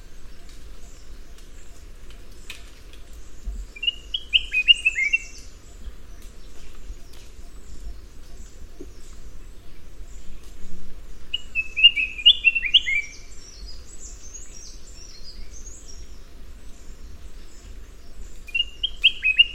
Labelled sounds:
Flame-throated Bulbul (Rubigula gularis)
- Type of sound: call